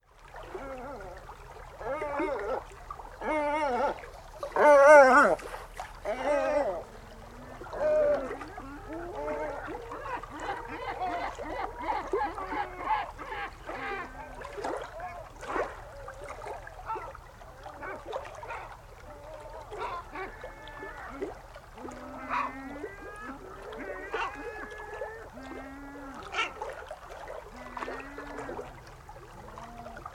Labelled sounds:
Great Black-backed Gull (Larus marinus)
- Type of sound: song
- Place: Lövöbådan, Västerbottens län, Sweden
- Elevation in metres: 0
- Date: 2020-04-22 06:00